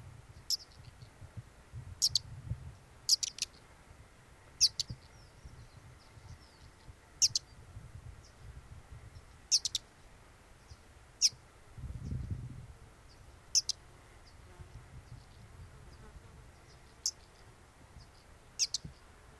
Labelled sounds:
Güldenstädt's Redstart (Phoenicurus erythrogastrus)
- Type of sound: call